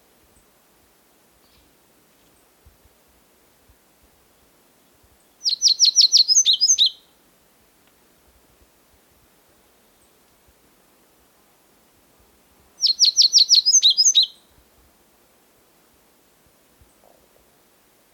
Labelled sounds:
Yellow-eyed Junco (Junco phaeonotus)
- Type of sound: song